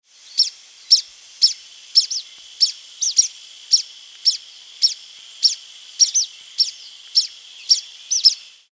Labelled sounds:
Pale-breasted Spinetail (Synallaxis albescens)
- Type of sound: song
- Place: Mbaracayu, Aguara nu, Canindeyu, Paraguay
- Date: 1999-12-11